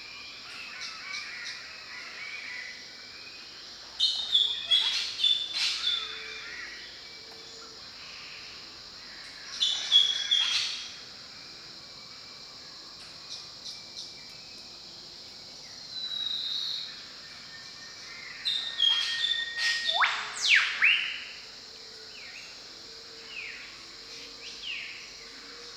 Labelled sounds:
Tooth-billed Bowerbird (Scenopoeetes dentirostris)